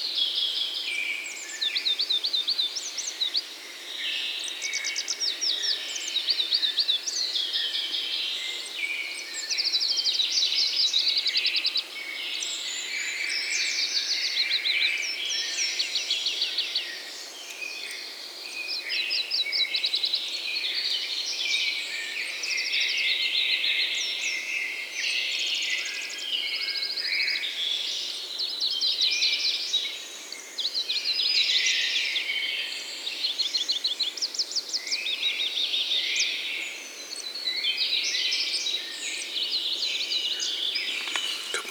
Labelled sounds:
Mugimaki Flycatcher (Ficedula mugimaki)
- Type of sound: song